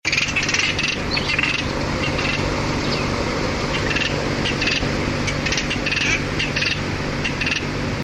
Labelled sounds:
Black Noddy (Anous minutus)
- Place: Praia do Sancho, Fernando de Noronha archipelago - PE, Brazil
- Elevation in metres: 50
- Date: 2008-03-11 09:30
- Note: breeding birds